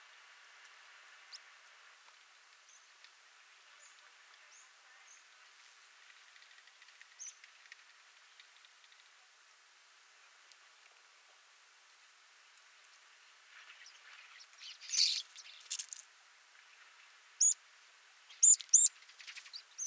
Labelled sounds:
European Rock Pipit (Anthus petrosus)